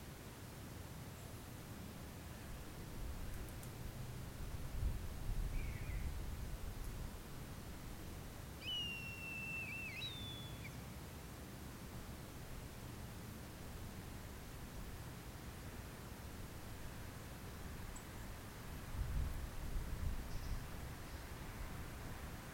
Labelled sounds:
Red Kite (Milvus milvus)
- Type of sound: call